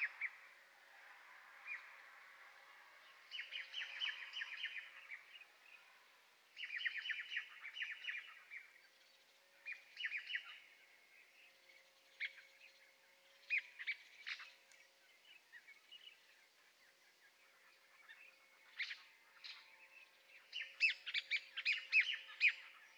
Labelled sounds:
Masked Laughingthrush (Pterorhinus perspicillatus)
- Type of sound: call